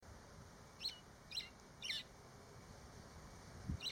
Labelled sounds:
Black-faced Woodswallow (Artamus cinereus)
- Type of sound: call
- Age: adult
- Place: Katherine, Katherine Municipality, Northern Territory, Australia
- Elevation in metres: 110
- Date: 2023-06-30 11:30
- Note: A bird calling from a bare branch in a park